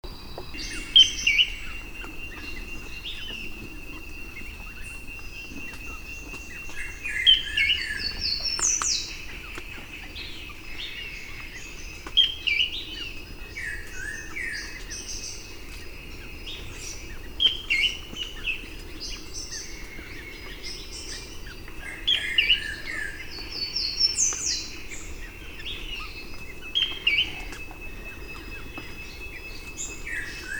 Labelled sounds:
Ferruginous Antbird (Drymophila ferruginea)
- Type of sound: song
- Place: Boa Nova, BA - wet forest, Brazil
- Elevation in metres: 700
- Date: 2002-07-24 06:17